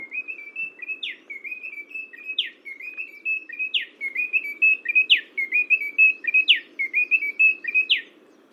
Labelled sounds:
Munchique Wood Wren (Henicorhina negreti)
- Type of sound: song
- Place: PNN Tatamá - Cerro Montezuma, Colombia
- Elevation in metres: 2400
- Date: 2017-01-15 07:00